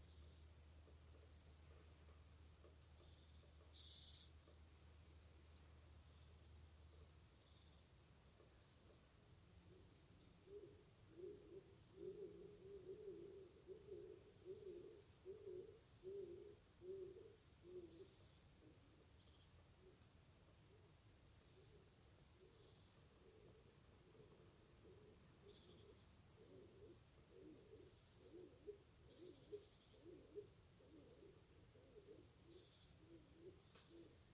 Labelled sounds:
Stock Dove (Columba oenas)
- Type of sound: song